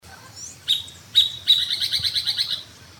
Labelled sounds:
White-spotted Woodpecker (Veniliornis spilogaster)
- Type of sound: song
- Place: Rio Preto, Itanhaém, São Paulo, Brazil
- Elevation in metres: 20
- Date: 2016-12-07 06:30